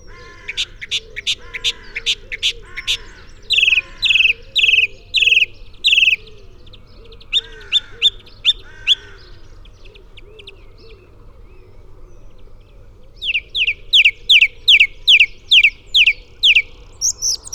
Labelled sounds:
Song Thrush (Turdus philomelos)
- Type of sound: song